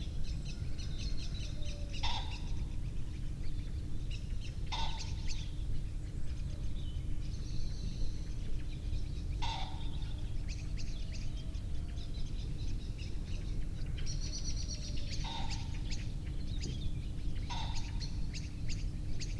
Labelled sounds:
Common Pheasant (Phasianus colchicus)
- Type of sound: call